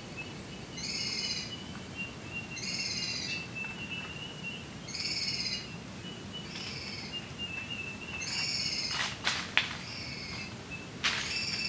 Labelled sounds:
Brown-rumped Tapaculo (Scytalopus latebricola)
- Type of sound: call